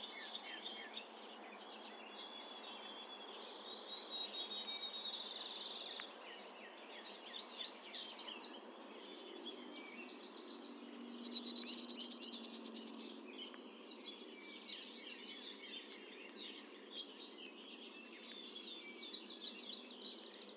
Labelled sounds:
Prairie Warbler (Setophaga discolor)
- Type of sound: song